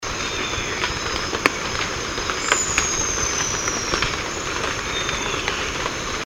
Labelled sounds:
White-whiskered Puffbird (Malacoptila panamensis)
- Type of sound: call
- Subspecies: poliopis
- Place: Esmeraldas: 18.5 road km NNW Alto Tambo, Ecuador
- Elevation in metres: 450
- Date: 1992-02-15 8:15